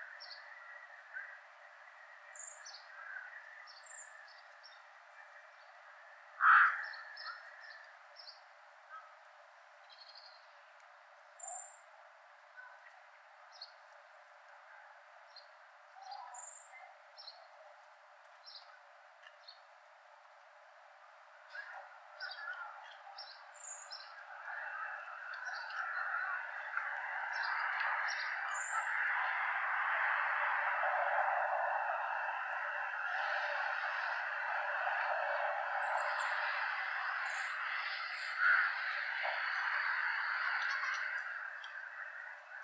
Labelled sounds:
Common Blackbird (Turdus merula)